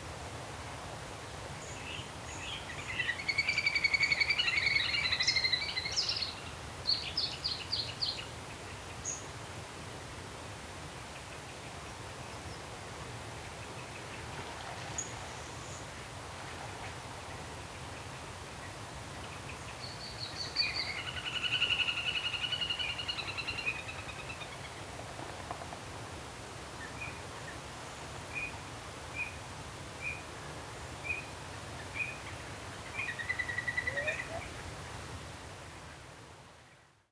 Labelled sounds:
Little Grebe (Tachybaptus ruficollis)
- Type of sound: song